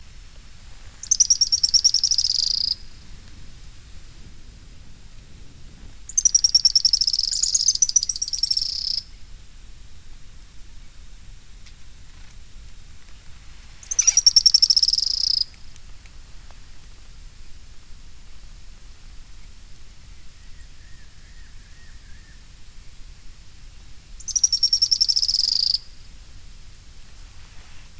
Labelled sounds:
Araucaria Tit-Spinetail (Leptasthenura setaria)
- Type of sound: song
- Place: Algulhas Negras road, Rio de Janeiro, Brazil
- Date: 2004-07-31 09:15
- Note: ID certainty 100%. (Archiv. tape 328 side B track 32 seq. A)